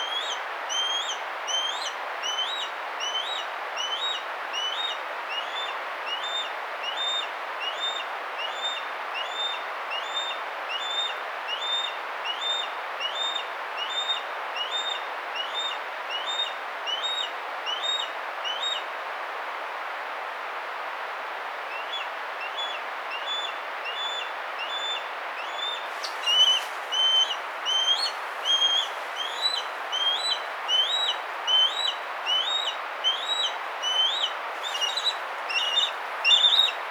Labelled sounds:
Harris's Hawk (Parabuteo unicinctus)